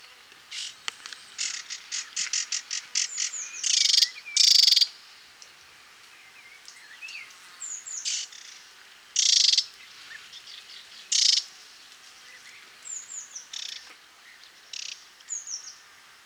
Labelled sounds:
Moltoni's Warbler (Curruca subalpina)
- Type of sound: call, interaction calls
- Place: Rogliano, Haute-Corse, Corse, France
- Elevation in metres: 0
- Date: 2023-05-03 09:00